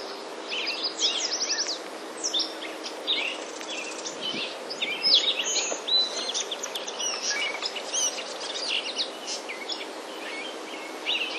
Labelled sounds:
Grey Catbird (Dumetella carolinensis)
- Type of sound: song